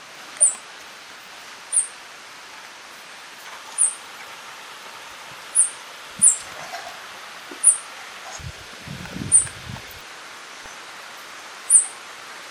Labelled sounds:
Bananaquit (Coereba flaveola)
- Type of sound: call
- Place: Antonina, Parana Pousada Vila Flor Sede Orninthos, Brazil
- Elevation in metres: 120
- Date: 2019-04-13 15:12